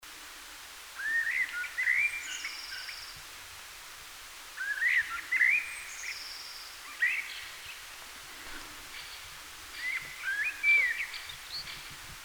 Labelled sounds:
Common Blackbird (Turdus merula)
- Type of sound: song
- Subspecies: merula
- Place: Ostrów Lubelski (near Gmina Ostrów Lubelski), Lubartów County, Lublin Voivodeship, Poland
- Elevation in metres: 150
- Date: 2013-03-30 15:20